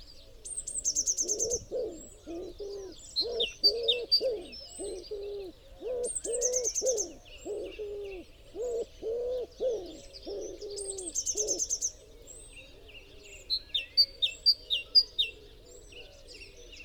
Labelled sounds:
Eurasian Blue Tit (Cyanistes caeruleus)